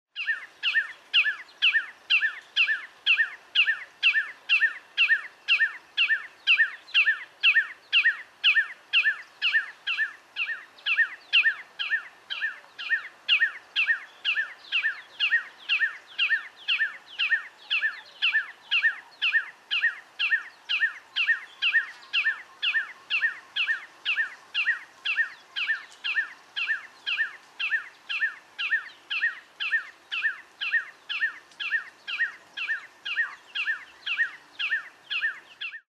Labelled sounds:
Black-backed Puffback (Dryoscopus cubla)
- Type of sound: song
- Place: St Lucia area, Kwazulu-Natal, South Africa
- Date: 2014-11-02 09:00